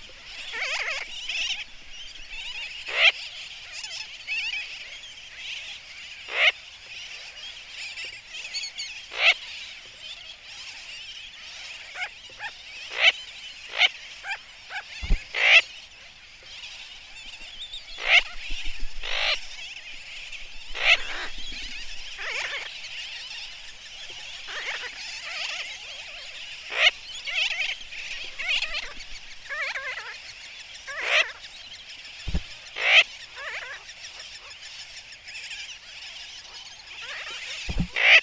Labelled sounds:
Sooty Tern (Onychoprion fuscatus)
- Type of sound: call